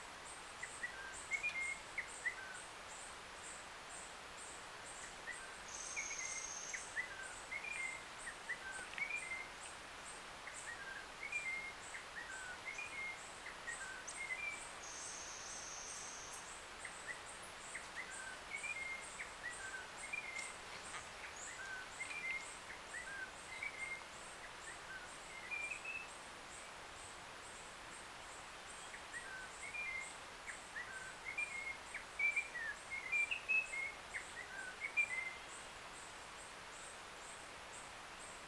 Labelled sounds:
Munchique Wood Wren (Henicorhina negreti)
- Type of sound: song